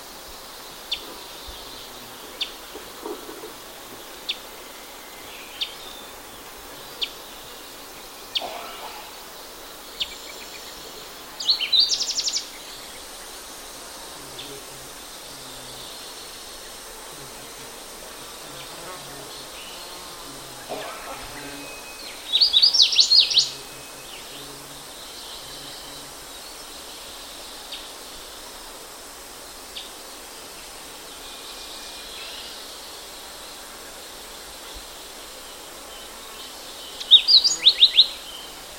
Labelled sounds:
Martens's Warbler (Phylloscopus omeiensis)
- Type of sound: song